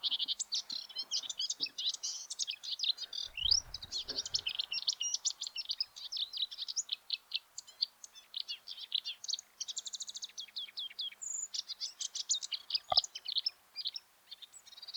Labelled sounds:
Marsh Warbler (Acrocephalus palustris)
- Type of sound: song
- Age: adult
- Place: Gmina Podegrodzie (near Nowy Sacz), nowosądecki, Małopolskie, Poland
- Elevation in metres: 300
- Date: 2020-06-25 12:00